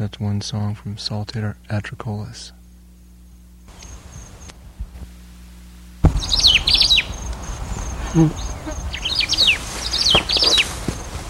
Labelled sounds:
Black-throated Saltator (Saltatricula atricollis)
- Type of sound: song